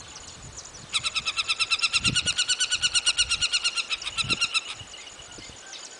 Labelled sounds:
Aplomado Falcon (Falco femoralis)
- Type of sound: flight call, song
- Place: Petrolândia, Santa Catarina, Brazil
- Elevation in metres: 460
- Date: 2011-11-05 15:32